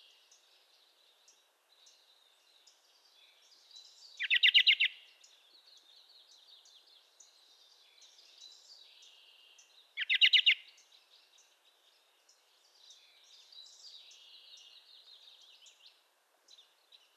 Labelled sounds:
American Robin (Turdus migratorius)
- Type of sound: call